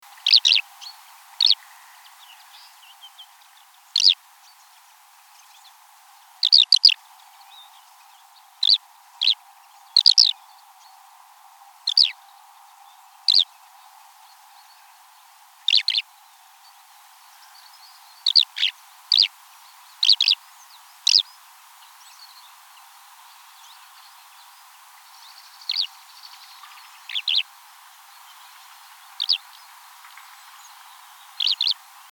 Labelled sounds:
Eurasian Skylark (Alauda arvensis)
- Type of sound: flight call
- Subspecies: arvensis
- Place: Forêt Domaniale des Trois Pignons (near Arbonne-la-Forêt), Seine-et-Marne, Île-de-France, France
- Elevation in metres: 70
- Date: 2011-09-28 09:00
- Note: In migratory flight